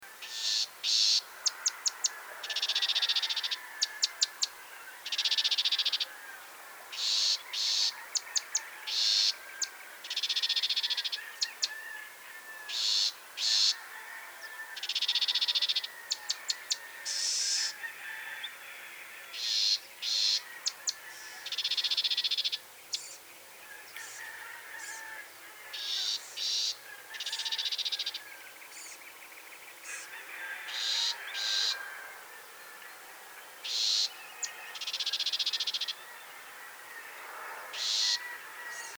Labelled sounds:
Black-tailed Gnatcatcher (Polioptila melanura)
- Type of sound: call
- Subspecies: lucida
- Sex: male
- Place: 66th Ave/Tyler Street, Thermal, Riverside County, California, United States
- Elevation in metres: -40
- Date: 2015-05-13 06:40
- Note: Same bird as XC408555